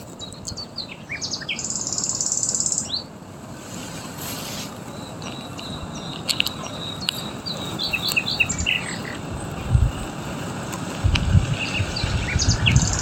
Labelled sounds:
Common Nightingale (Luscinia megarhynchos)
- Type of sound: song